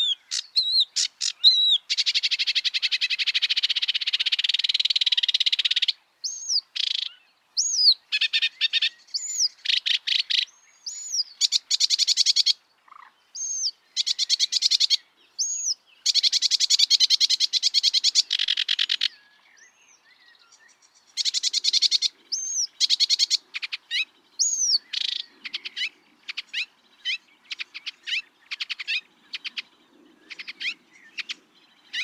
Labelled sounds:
Sedge Warbler (Acrocephalus schoenobaenus)
- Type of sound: song